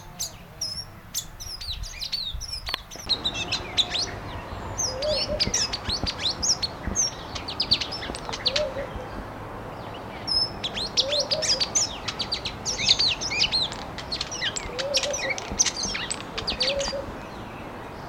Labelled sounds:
Malachite Sunbird (Nectarinia famosa)
- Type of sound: song